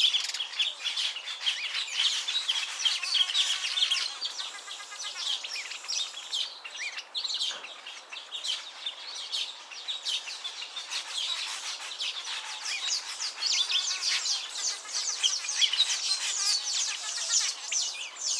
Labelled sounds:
Cape Weaver (Ploceus capensis)